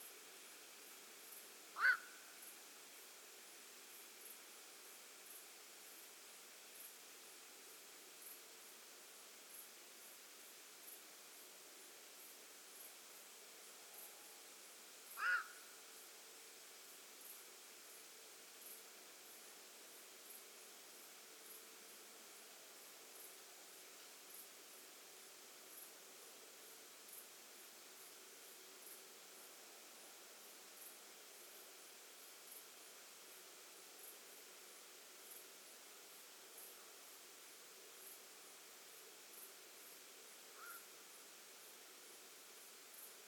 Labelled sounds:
Black-crowned Night Heron (Nycticorax nycticorax)
- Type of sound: flight call
- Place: Jauche, Brabant Wallon, Wallonie, Belgium
- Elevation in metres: 100
- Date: 2022-08-09 01:58